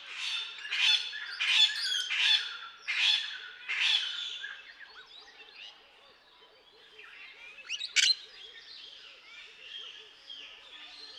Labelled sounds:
Yellow-fronted Parrot (Poicephalus flavifrons)
- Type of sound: call